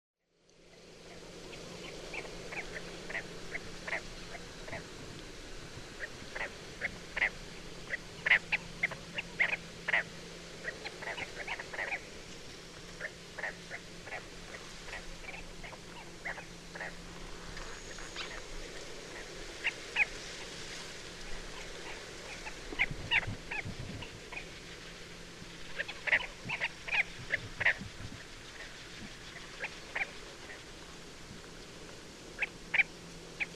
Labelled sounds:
Chestnut-bellied Sandgrouse (Pterocles exustus)
- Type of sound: flight call
- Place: As Salutiyat, Al Wusta Governorate, Oman
- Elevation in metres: 50
- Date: 2023-01-22 09:00